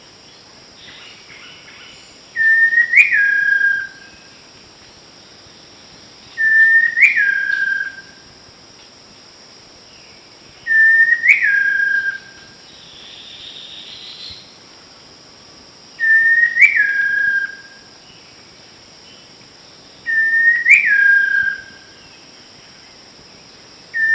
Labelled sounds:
Large Wren-Babbler (Turdinus macrodactylus)
- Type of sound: song
- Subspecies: macrodactylus
- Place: Peninsular Malaysia (near Simpang Pertang), Negeri Sembilan, Malaysia
- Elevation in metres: 120
- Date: 1984-08-05 10:30
- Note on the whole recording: One close to ground, in low stature secondary forest, partially inundated